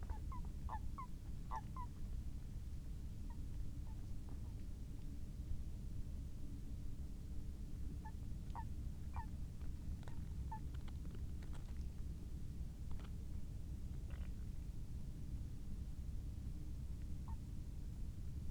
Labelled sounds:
Common Toad (Bufo bufo)
- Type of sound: advertisement call